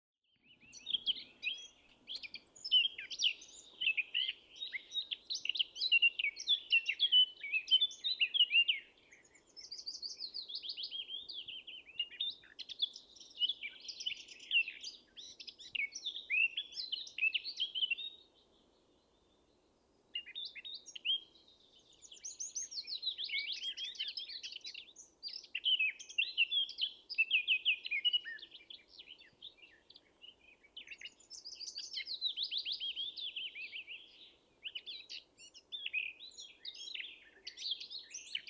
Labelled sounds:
Eurasian Blackcap (Sylvia atricapilla)
- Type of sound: song
- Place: Nes, Ringsaker, County of Hedmark, Norway
- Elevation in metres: 260
- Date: 2018-05-24 08:20